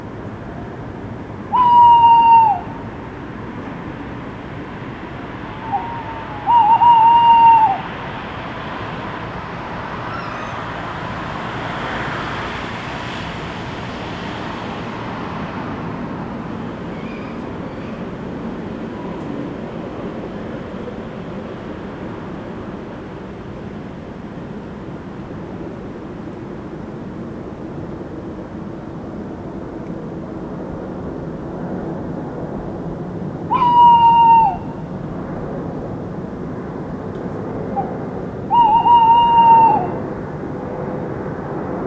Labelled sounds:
Tawny Owl (Strix aluco)
- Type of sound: call, hooting, song
- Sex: female, male
- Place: Schönholzer Heide, Berlin, Germany
- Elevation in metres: 40
- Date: 2019-08-29 21:08
- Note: A male hooting on a oak tree about 20m distance. A second male hooting in the distance. A third bird (or maybe 2?) shrieking (female). Lots of traffic and air plane noises. Directional microphone, 100Hz low-cut filter, normalized at -1dB